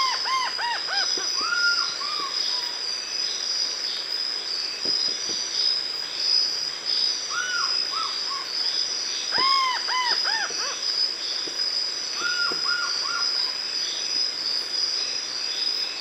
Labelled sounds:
Moluccan Owlet-nightjar (Aegotheles crinifrons)
- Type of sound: song